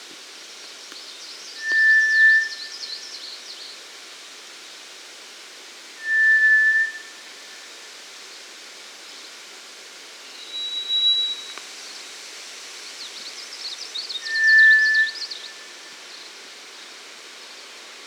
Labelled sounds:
White's Thrush (Zoothera aurea)
- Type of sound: song
- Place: Irkutsky District, Irkutskaya oblast, Russian Federation
- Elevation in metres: 550
- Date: 2019-06-18 05:00